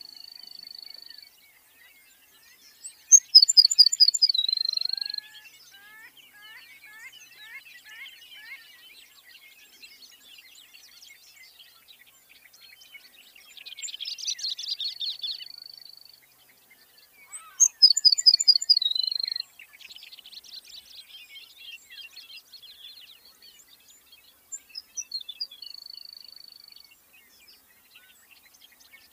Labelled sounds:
Baird's Sparrow (Centronyx bairdii)
- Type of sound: song